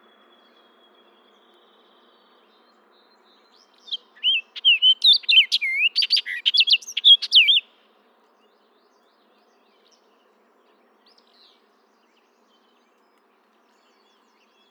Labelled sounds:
Orchard Oriole (Icterus spurius)
- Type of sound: song